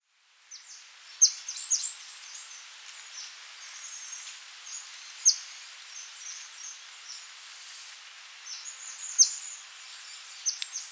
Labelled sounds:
Yellow-bellied Fantail (Chelidorhynx hypoxanthus)
- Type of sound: call, song
- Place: Lalitpur (near Godawari), Bagmati, Central Development Region, Nepal
- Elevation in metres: 3650
- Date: 2023-03-26 12:01